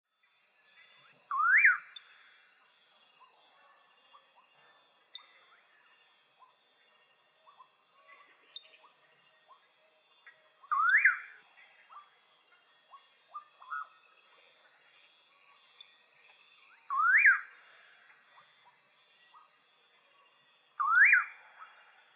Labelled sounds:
Pauraque (Nyctidromus albicollis)
- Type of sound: call, flight call, song
- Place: Tipishca Lodge, Madre de Dios, Peru
- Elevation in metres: 220
- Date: 2013-02-20 05:13